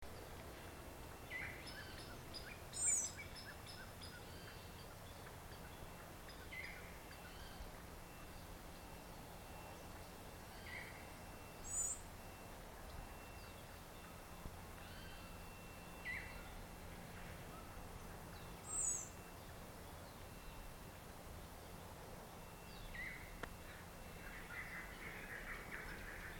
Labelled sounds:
Ivory-billed Woodcreeper (Xiphorhynchus flavigaster)
- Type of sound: call
- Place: San Antonio de Oriente, Departamento de Francisco Morazán, Honduras
- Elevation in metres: 750
- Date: 2019-09-01 12:00